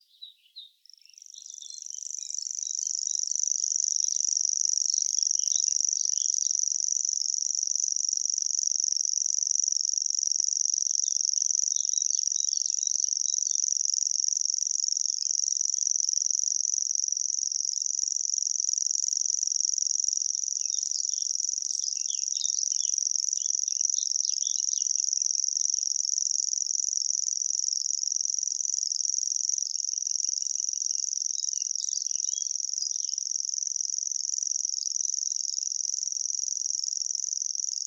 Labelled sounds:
Common Grasshopper Warbler (Locustella naevia)
- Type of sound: song
- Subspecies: naevia
- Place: Neeracherried ZH, Switzerland
- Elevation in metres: 410
- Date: 2010-05-15 07:00